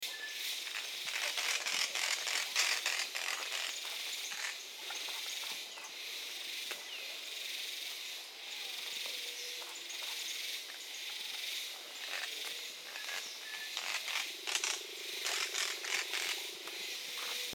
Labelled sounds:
Scarlet-banded Barbet (Capito wallacei)
- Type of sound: call
- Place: Plataforma, San Martin, Peru
- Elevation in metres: 950
- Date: 2013-09-22 07:11
- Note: This third type of call only heard during (aggressive) interaction between two-three birds, involving pursuits. Update: LOCATION ADJUSTED. High-pass <200Hz, volume up, shutters cut